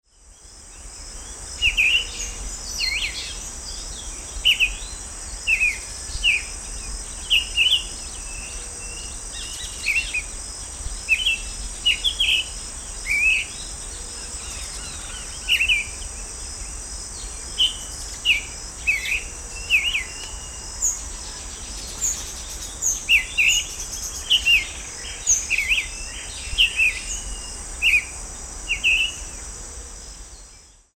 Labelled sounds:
Summer Tanager (Piranga rubra)
- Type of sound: song
- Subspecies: rubra
- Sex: male
- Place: Esmeraldas: Playa de Oro, village and vicinity, Río Santiago, Ecuador
- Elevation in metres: 60
- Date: 1996-10-14